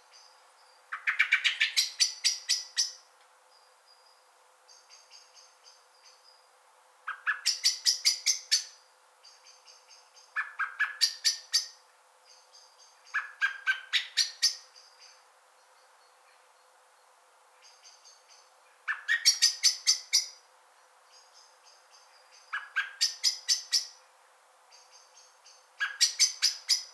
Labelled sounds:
Common Blackbird (Turdus merula)
- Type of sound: alarm call